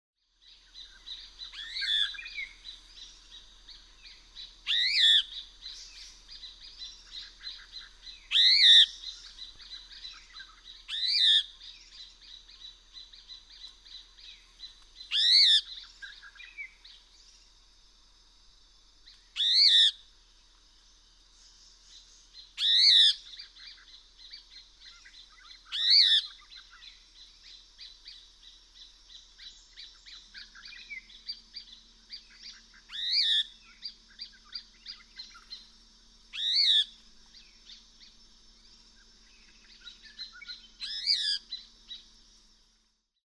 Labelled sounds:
Mountain Oriole (Oriolus percivali)
- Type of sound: call
- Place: Buhoma, Bwindi Impenetrable Forest, Uganda
- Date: 2022-06-27 08:00